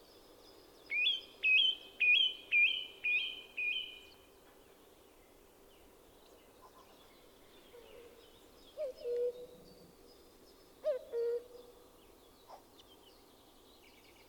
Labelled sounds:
Song Thrush (Turdus philomelos)
- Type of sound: song